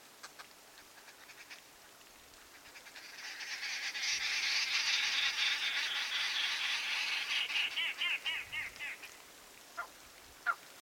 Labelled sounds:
Arrow-marked Babbler (Turdoides jardineii)
- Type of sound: alarm call